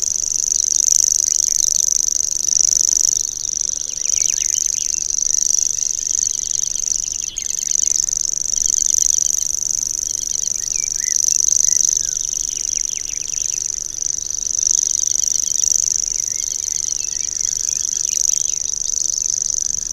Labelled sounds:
Common Grasshopper Warbler (Locustella naevia)
- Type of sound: song